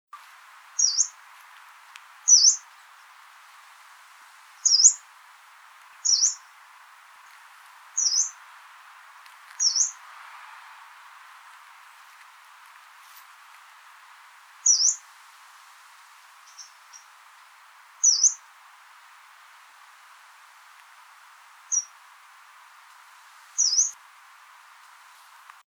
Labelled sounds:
Yellow-browed Warbler (Phylloscopus inornatus)
- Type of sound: call
- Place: Reginevej, 6857 Blaavand, Denmark
- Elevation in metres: 5
- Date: 2018-09-27 11:00
- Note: Recorded with IPhone 6 (with no adaptor or the like), distance to bird ca 5 meters, Temperature 13 degrees Celcius, Clouds 3/8, Wind: 8 m/s West